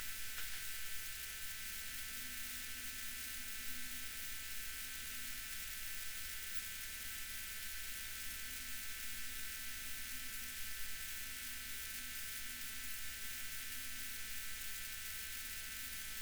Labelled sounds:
Odontura glabricauda
- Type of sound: calling song
- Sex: male
- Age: adult
- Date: 2007-05-20 23:00
- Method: studio recording
- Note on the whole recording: original filename: ODSP0711.wav, in Gaze-Käseglocke; Mikro-Entfernung 20cm; Tier läuft während Aufnahme umher, unterschiedliche Orientierung zu Mikro